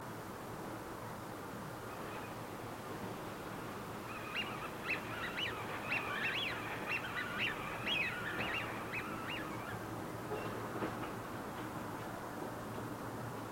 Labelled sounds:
Eurasian Wigeon (Mareca penelope)
- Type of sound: call
- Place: Driel, Overbetuwe, Gelderland, Netherlands
- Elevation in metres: 10
- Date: 2017-03-10 19:45